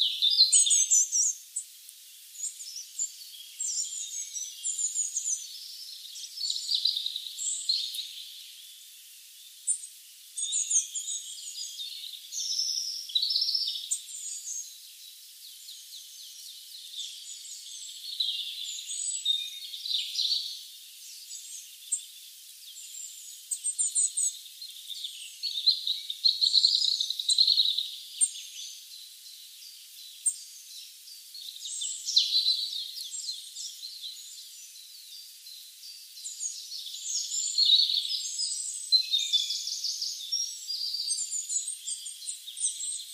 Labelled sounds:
Coal Tit (Periparus ater)
- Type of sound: call